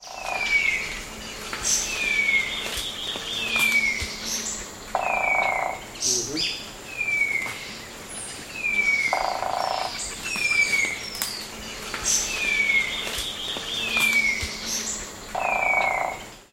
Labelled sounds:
Slaty-capped Shrike-Vireo (Vireolanius leucotis)
- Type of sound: song
- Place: Rio Grande forest reserve, Bolívar, Venezuela
- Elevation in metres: 160
- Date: 2015-02-01 00:00